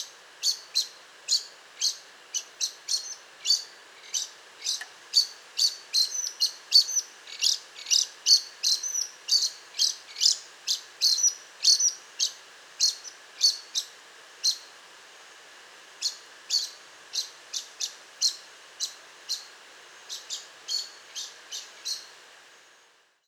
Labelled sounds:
Rufous Babbler (Argya subrufa)
- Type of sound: call